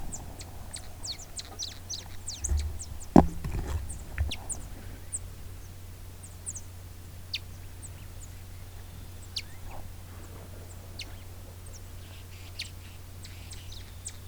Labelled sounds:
Puna Yellow Finch (Sicalis lutea)
- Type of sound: song
- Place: Caracollo, La Paz, BO, Bolivia
- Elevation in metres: 3900
- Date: 2005-12-11 08:16
- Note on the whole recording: track T665. Habitat: Xerophytic puna gully. Weather: Clear, sunny. Perch height: 0 (on side of cliff)m. Distance to observer: 20m. Id-ed by: Sight. Sex of main vocalizer: M. Number vocalizing: 1